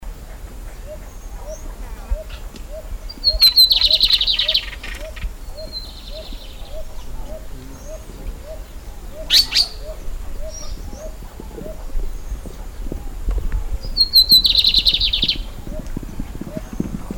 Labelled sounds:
Lined Seedeater (Sporophila lineola)
- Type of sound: song
- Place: Picos, Piauí, Brazil
- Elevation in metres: 200
- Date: 1998-03-05 08:46
- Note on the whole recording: In tree beside farm house - seen after playback of this song